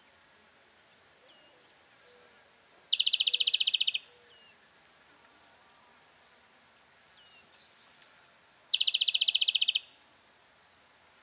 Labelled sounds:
Rufous-winged Sparrow (Peucaea carpalis)
- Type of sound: song